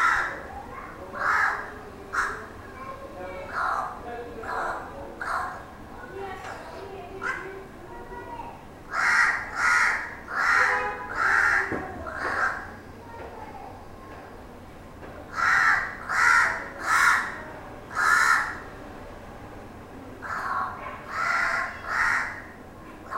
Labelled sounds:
House Crow (Corvus splendens)
- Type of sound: call